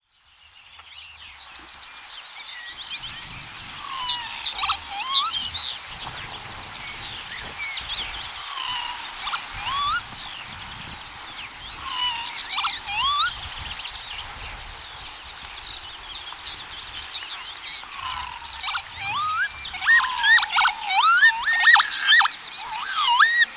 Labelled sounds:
Northern Lapwing (Vanellus vanellus)
- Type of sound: call
- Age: adult
- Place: Skals, Viborg Municipality, Central Denmark Region, Denmark
- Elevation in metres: 0
- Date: 2022-05-01 09:40
- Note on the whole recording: Two birds chasing each other